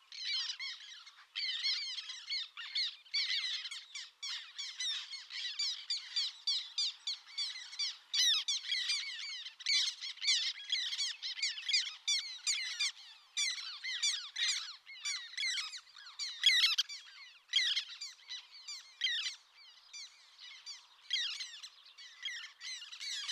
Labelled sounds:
Black Tern (Chlidonias niger)